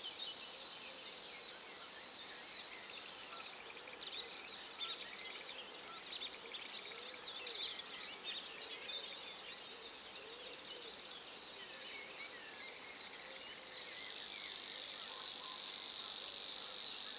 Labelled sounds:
Savi's Warbler (Locustella luscinioides)